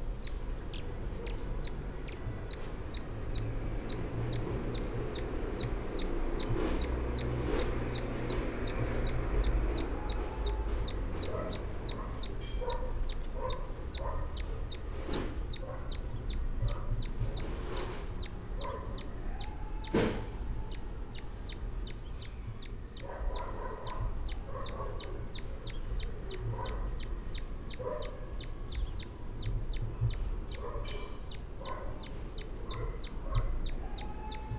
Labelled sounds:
Berylline Hummingbird (Saucerottia beryllina)
- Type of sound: alarm call